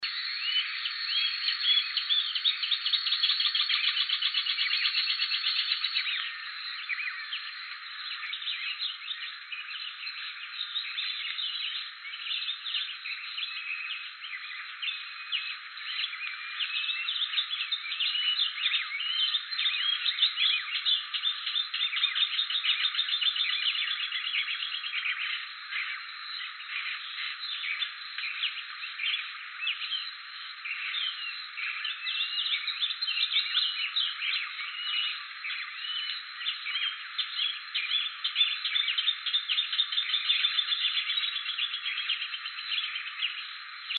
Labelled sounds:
Crescent-chested Puffbird (Malacoptila striata)
- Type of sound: song
- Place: São Sebastião das Águas Claras, Nova Lima, Minas Gerais State, Brazil
- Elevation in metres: 1
- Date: 2009-12-11 06:57